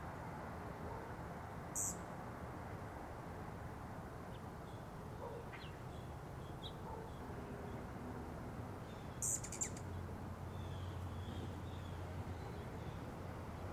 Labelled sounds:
Rufous Hummingbird (Selasphorus rufus)
- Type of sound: call
- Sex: male
- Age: juvenile
- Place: Fort Collins, Larimer County, Colorado, United States
- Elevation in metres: 1600
- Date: 2016-08-09 06:10
- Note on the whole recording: Vocalizations and mechanical (?) sounds made by territorial juvenile defending patch of flowers from other hummingbirds, in residential neighborhood (migration stopover). Recording spliced for brevity, but otherwise unaltered